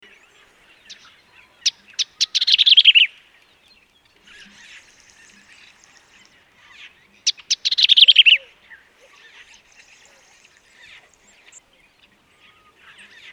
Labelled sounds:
Boran Cisticola (Cisticola bodessa)
- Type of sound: song
- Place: Yabello - Konso Road, 5 km west of Yabello, Ethiopia
- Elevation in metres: 1900
- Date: 2015-01-07 10:10
- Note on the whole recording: natural vocalization; songs from a bird moving hidden in a large bush in a fairly open, grassy area at the edge of juniper woodland, with a few large trees mixed in